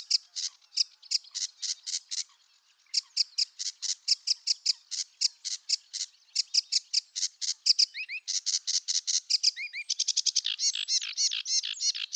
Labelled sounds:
Sedge Warbler (Acrocephalus schoenobaenus)
- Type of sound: song